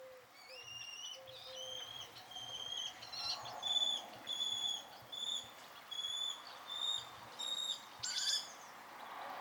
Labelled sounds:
Common Kestrel (Falco tinnunculus)
- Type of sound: call
- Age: juvenile
- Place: Chassey, Côte-d'Or, Bourgogne-Franche-Comté, France
- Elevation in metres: 320
- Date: 2023-08-12 07:00
- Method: in the hand